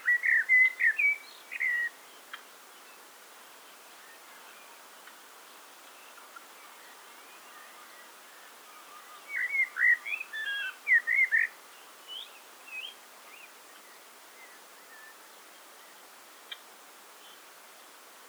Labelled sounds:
Common Blackbird (Turdus merula)
- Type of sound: song